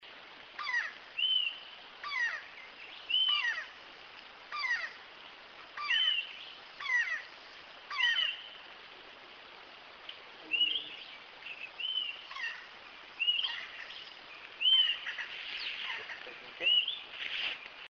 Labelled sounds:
Powerful Woodpecker (Campephilus pollens)
- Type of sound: call
- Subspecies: pollens
- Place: Parque Nacional Podocarpus, San Francisco, Zamora Chinchipe, Ecuador
- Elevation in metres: 2140
- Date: 2010-03-02 09:00